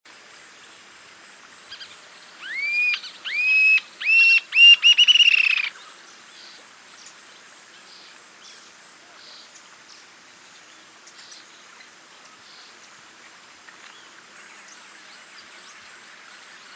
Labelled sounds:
Bluish-fronted Jacamar (Galbula cyanescens)
- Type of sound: song
- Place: Rio Purus, Santa Rosa do Purus, Acre, Brazil
- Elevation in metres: 200
- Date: 2008-08-05 12:00